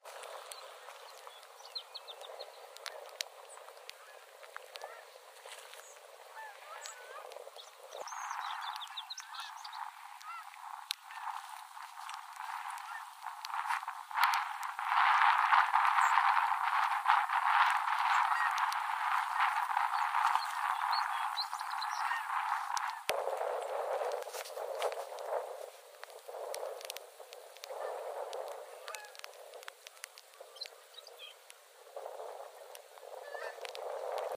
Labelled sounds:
Song Sparrow (Melospiza melodia)
- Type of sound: song
- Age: juvenile
- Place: Bombay Hook, Kent County, Delaware, United States
- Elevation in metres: 0
- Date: 2016-10-22 10:30
- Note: Presumed first year Song Sparrow singing several times (at 0:00, 0:07, 0:18, and 0:30). There are multiple Savannah Sparrow calls throughout the recording, as well as a presumed Swamp sparrow around 0:04. Heavily filtered due to wind noise